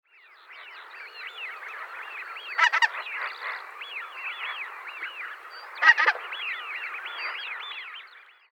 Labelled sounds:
Greater White-fronted Goose (Anser albifrons)
- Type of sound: flight call
- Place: Gmina Szreńsk (near Kobuszyn), mławski, mazowieckie, Poland
- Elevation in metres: 110
- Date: 2014-03-08 07:00